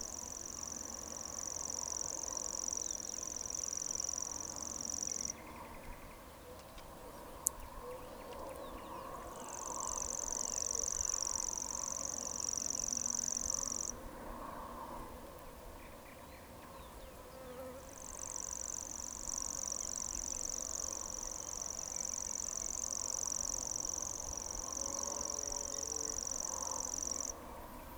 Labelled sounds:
Common Grasshopper Warbler (Locustella naevia)
- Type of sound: song